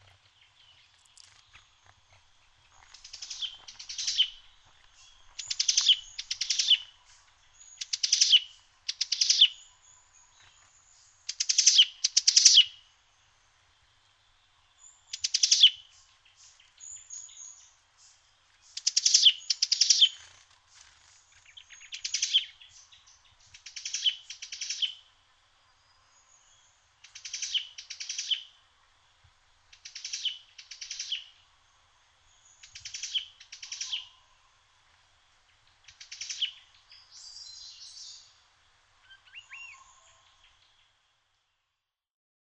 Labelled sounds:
Red-tailed Vanga (Calicalicus madagascariensis)
- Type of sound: call